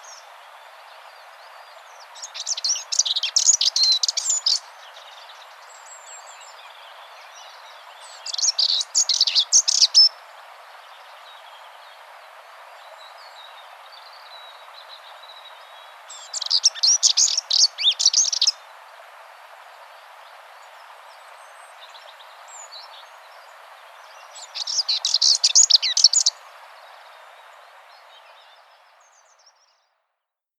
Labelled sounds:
Moltoni's Warbler (Curruca subalpina)
- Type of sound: song